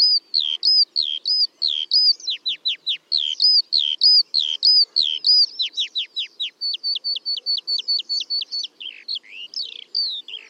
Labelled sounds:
Eurasian Skylark (Alauda arvensis)
- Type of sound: song